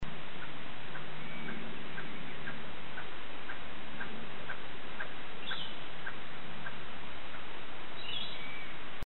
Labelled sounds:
White-throated Toucanet (Aulacorhynchus albivitta)
- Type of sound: song
- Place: Colombia Soata (Reserva de Aves para Amazilia castaneiventris y Macroagelaius), Colombia
- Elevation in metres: 2400
- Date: 2008-09-02 08:00